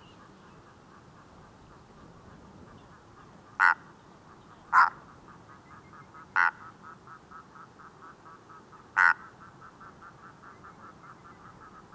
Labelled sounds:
Red-throated Loon (Gavia stellata)